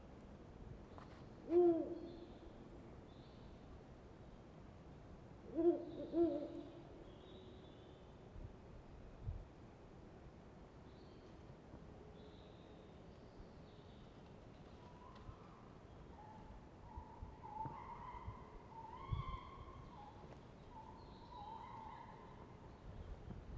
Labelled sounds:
Ural Owl (Strix uralensis)
- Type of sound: song
- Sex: male
- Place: Veryn, Mykolaivs'kyi district, L'vivs'ka oblast, Ukraine
- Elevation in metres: 360
- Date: 2023-04-21 21:00